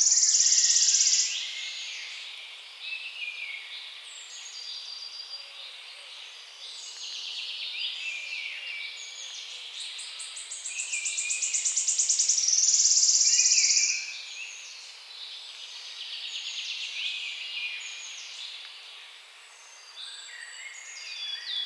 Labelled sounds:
Wood Warbler (Phylloscopus sibilatrix)
- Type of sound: song